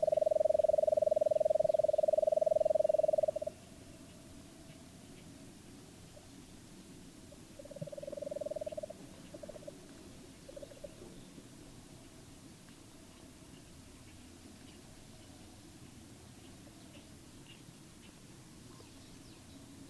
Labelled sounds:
Lesser Nighthawk (Chordeiles acutipennis)